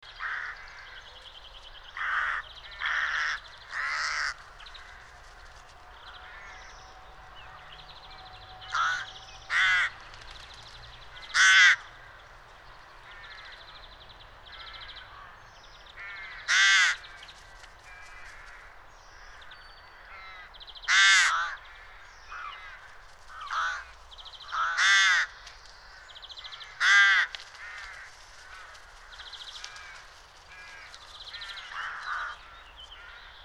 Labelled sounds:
Rook (Corvus frugilegus)
- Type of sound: call
- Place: Noyers, Yonne, Burgandy, France
- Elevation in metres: 180
- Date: 2006-04-04
- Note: Colony